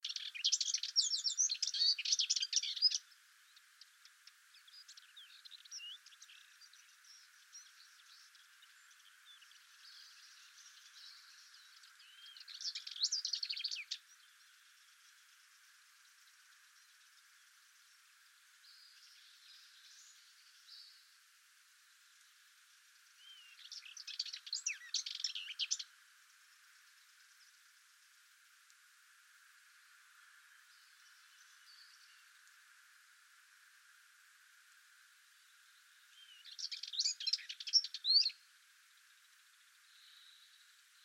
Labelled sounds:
Eastern Subalpine Warbler (Curruca cantillans)
- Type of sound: song
- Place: Saint-Cannat, Bouches-du-Rhône, Provence-Alpes-Côte d'Azur, France
- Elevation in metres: 190
- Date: 2019-04-10 10:00